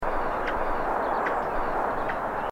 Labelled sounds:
Varied Thrush (Ixoreus naevius)
- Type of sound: call
- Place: Swan Lake, Victoria, Vancouver Island, BC, Canada
- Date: 2012-10-07 07:56